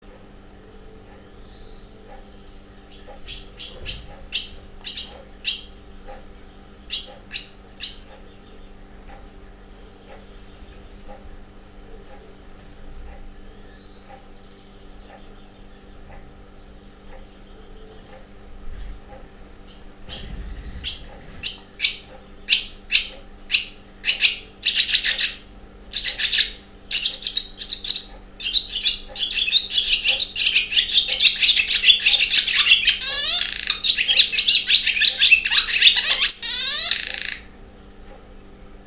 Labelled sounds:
Barn Swallow (Hirundo rustica)
- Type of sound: call, flight call, song
- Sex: female, male
- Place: chiclana, cádiz, andalucía, Spain
- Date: 2017-03-20